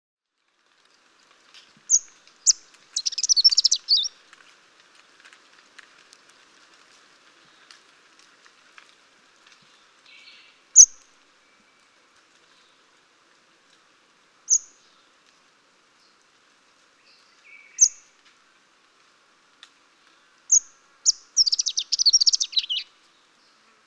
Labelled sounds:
Western Miombo Sunbird (Cinnyris gertrudis)
- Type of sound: call, song
- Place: Mutinondo Wilderness area, Northern Province, Zambia
- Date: 2016-09-13 08:30